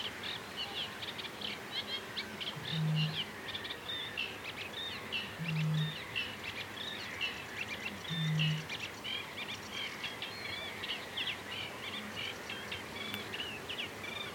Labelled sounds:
Eurasian Bittern (Botaurus stellaris)
- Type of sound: song
- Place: Białystok, Białystok, podlaskie, Poland
- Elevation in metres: 140
- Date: 2019-06-02 17:30